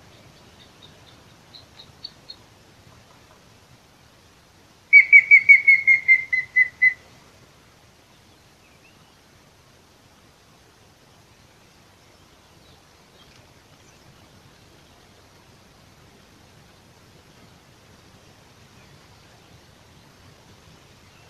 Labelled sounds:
Grey-headed Woodpecker (Picus canus)
- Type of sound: song